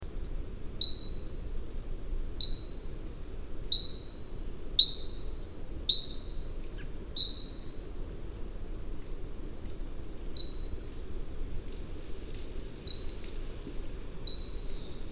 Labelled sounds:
Thick-billed Fox Sparrow (Passerella megarhyncha)
- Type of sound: call
- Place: Shaver Lake, Fresno County, California, United States
- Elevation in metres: 1700
- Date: 2014-07-15 09:18
- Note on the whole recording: Very close (less than 4 m) recording of the characteristic 'chink' call of this subspecies. Completely distinct from the calls of other subspecies (note that xeno-canto ranks this as full species rather than subspecies)